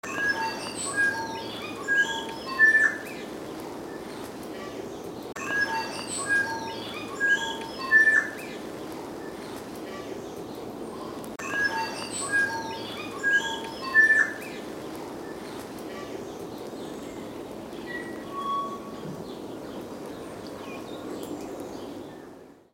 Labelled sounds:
Tui (Prosthemadera novaeseelandiae)
- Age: adult
- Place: Waikanae, Kapiti Coast District, Wellington, New Zealand
- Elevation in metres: 10
- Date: 2014-11-28 15:00
- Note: Unusual call repeated on the recording